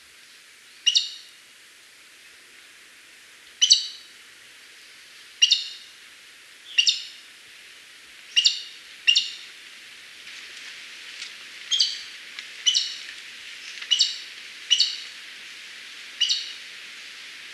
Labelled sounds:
Black-necked Aracari (Pteroglossus aracari)
- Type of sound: call